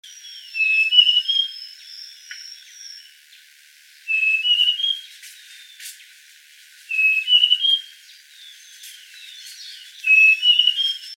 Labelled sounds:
Large Niltava (Niltava grandis)
- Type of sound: song
- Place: Tambon Tha Sala, Amphoe Phu Ruea, Chang Wat Loei, Thailand
- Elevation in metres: 1500
- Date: 2017-02-08 06:30